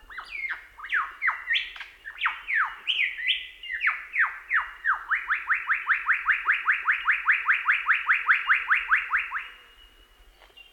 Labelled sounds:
Superb Lyrebird (Menura novaehollandiae)
- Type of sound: song